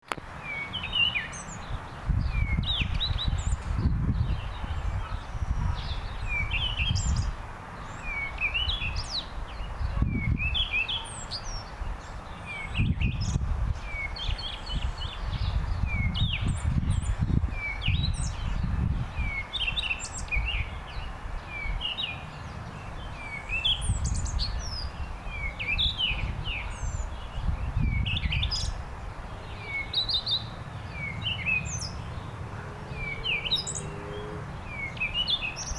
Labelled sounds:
Cape Robin-Chat (Cossypha caffra)
- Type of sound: song
- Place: Fleurdal suburb garden, Bloemfontein, Free State, South Africa
- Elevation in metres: 1500
- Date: 2018-08-04 08:00